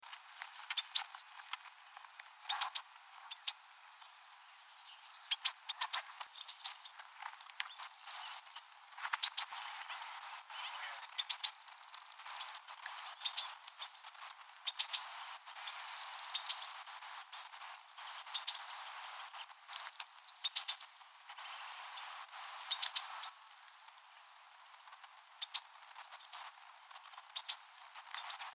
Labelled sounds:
Yellow-spotted Bush Sparrow (Gymnoris pyrgita)
- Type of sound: call
- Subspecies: pyrgita
- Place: Swara Acacia Camp, Athi River, Kenya
- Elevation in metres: 1600
- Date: 2017-03-31 18:00